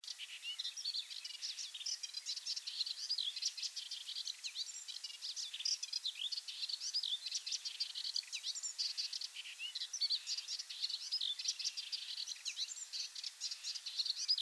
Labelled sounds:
Melodious Warbler (Hippolais polyglotta)
- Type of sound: song
- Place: Wahner Heide, Herfeld, Germany
- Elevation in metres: 100
- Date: 2019-06-07 09:22
- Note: Repetitive type of song